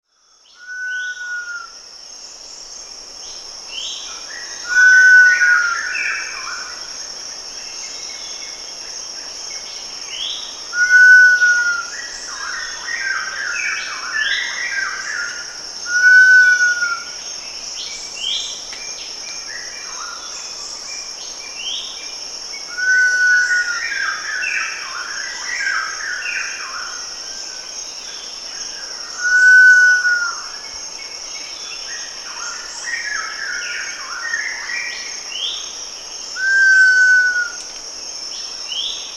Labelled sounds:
Giant Pitta (Hydrornis caeruleus)
- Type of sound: song
- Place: Danum Valley, Sabah, Borneo, Malaysia
- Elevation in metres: 300